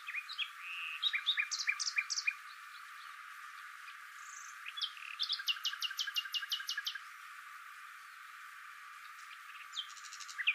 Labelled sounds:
Common Nightingale (Luscinia megarhynchos)
- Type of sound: song